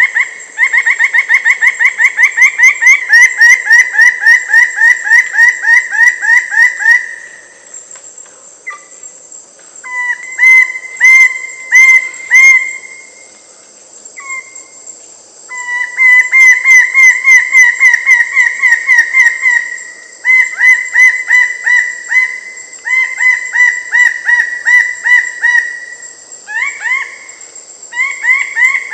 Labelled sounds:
Lesser Bird-of-paradise (Paradisaea minor)
- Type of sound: display